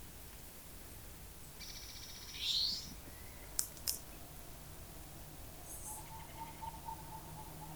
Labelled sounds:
Spotted Towhee (Pipilo maculatus)
- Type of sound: call
- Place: Peña Chulel, San Cristóbal de las Casas, Chiapas, Mexico
- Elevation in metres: 2500
- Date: 2021-08-28 08:30